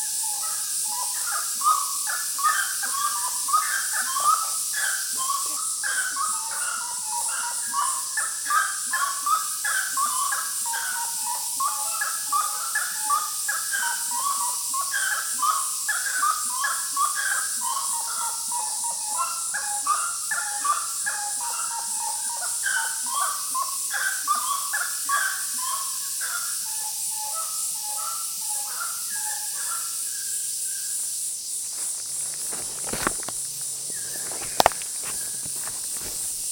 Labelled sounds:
Grey-cowled Wood Rail (Aramides cajaneus)
- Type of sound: call